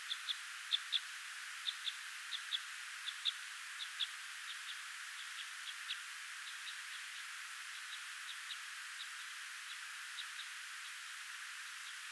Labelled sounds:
Red Crossbill (Loxia curvirostra)